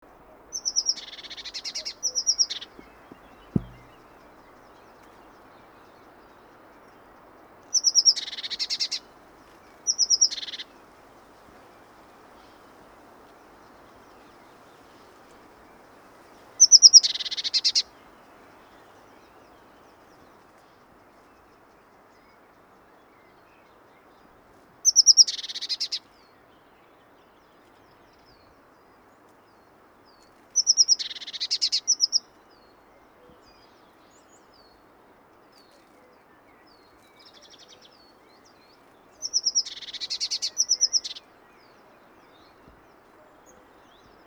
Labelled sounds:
Eurasian Blue Tit (Cyanistes caeruleus)
- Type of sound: call, song
- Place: Val-Maravel, Drome, Rhone-Alpes, France
- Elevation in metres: 850
- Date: 2013-05-12 06:30